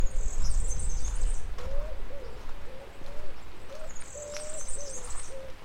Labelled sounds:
European Serin (Serinus serinus)
- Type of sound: song
- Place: Baix Camp (near Cambrils), Tarragona, Catalunya, Spain
- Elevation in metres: 0
- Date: 2020-06-07 10:30